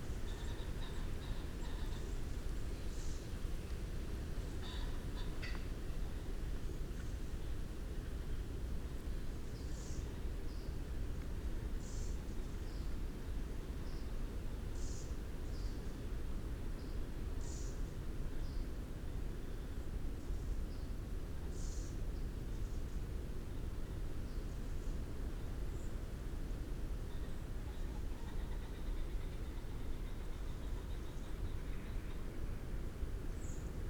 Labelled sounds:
Common Pheasant (Phasianus colchicus)
- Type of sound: call